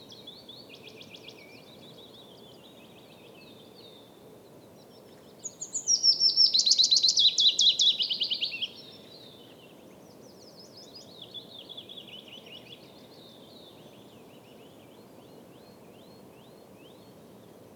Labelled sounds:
Willow Warbler (Phylloscopus trochilus)
- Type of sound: song